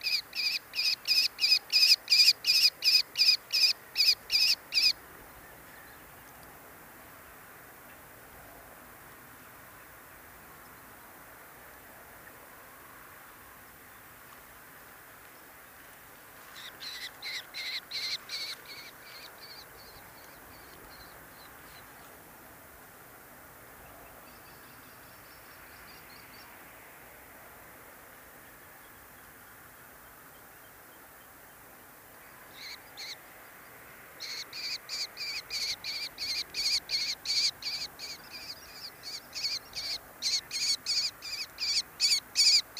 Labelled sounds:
American Kestrel (Falco sparverius)